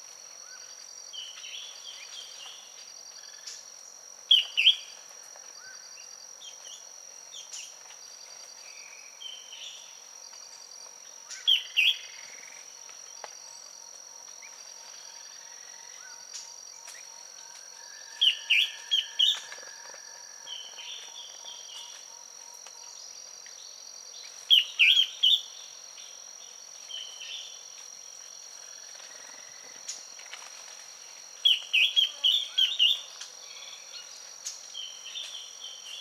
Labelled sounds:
Ferruginous Antbird (Drymophila ferruginea)
- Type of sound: song